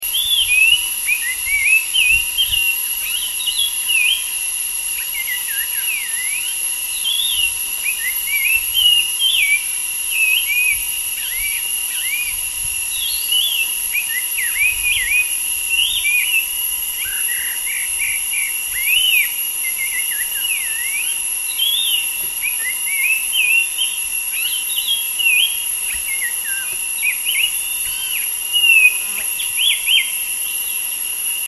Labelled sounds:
Striated Wren-Babbler (Ptilocichla mindanensis)
- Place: PICOP, Bislig, Mindanao, Philippines
- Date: 2009-05-06 11:00